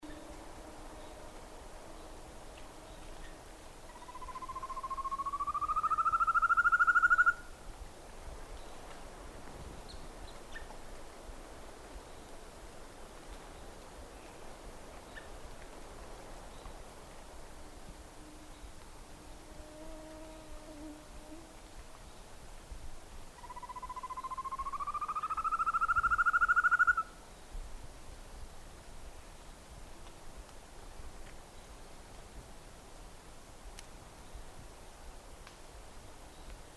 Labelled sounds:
Rufous-tailed Antthrush (Chamaeza ruficauda)
- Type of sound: Song
- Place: Parque Nacional Itatiaia (Hotel Simon), Rio de Janeiro, Brazil
- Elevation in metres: 1080
- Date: 2004-02-23